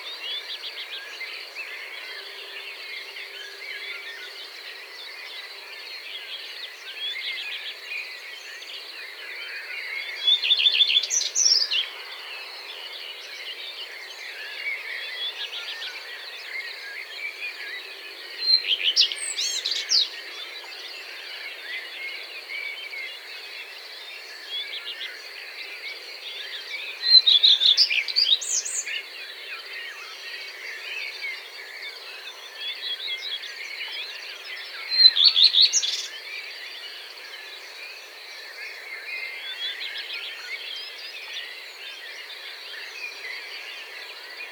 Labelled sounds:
Common Redstart (Phoenicurus phoenicurus)
- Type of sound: song